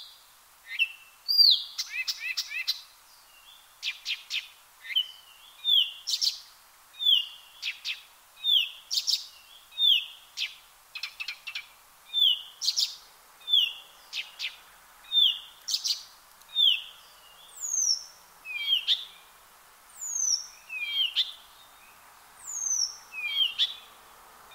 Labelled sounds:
Blyth's Reed Warbler (Acrocephalus dumetorum)